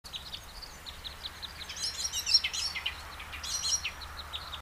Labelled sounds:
Common Blackbird (Turdus merula)
- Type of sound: flight call
- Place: refugio de la serpiente, estepa, Sevilla, Andalucía, Spain
- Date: 2015-12-21